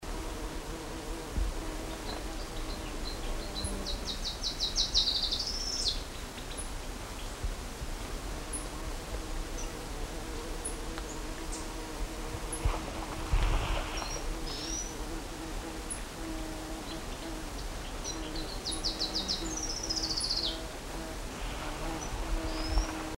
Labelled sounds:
Black-crested Warbler (Myiothlypis nigrocristata)
- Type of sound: song
- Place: El Bosque, Reserva Zona Alta Rio Quindio, Quindio, Colombia
- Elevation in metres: 3100
- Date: 1998-11-18 10:00